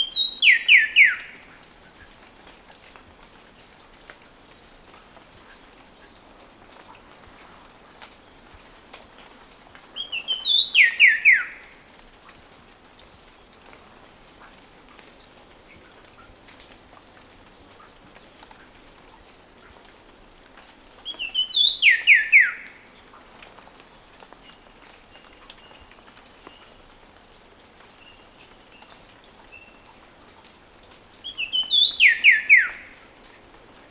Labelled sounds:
Sumichrast's Wren (Hylorchilus sumichrasti)
- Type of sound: song